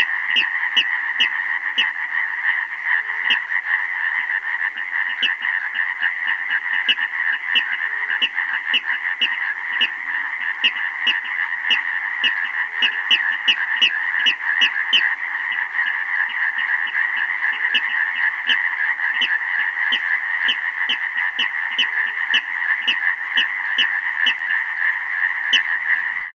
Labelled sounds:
Water Rail (Rallus aquaticus)
- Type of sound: song